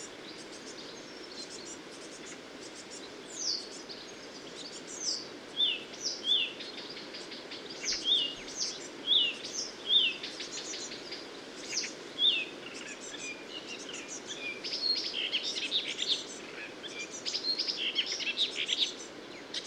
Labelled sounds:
Blyth's Reed Warbler (Acrocephalus dumetorum)
- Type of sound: song